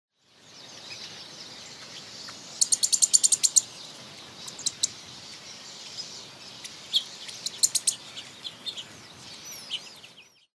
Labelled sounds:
Pyrrhuloxia (Cardinalis sinuatus)
- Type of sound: call
- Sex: male
- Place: Cave Creek Ranch, Portal, Cochise County, Arizona, United States
- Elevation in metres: 1500
- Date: 2015-05-01 12:11
- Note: flew under bush by bird feeders and called